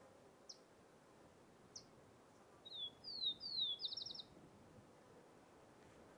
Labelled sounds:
Rufous-collared Sparrow (Zonotrichia capensis)
- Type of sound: call, song
- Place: Lago Argentino Department, Santa Cruz Province, Argentina
- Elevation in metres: 900
- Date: 2017-12-06 11:30